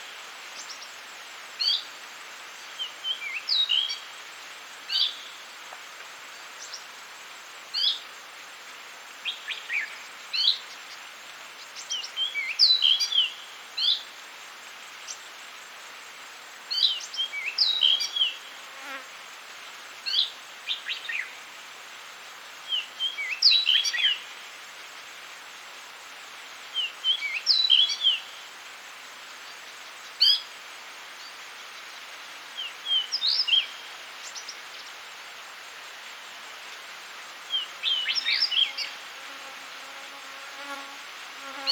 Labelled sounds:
Pied Bush Chat (Saxicola caprata)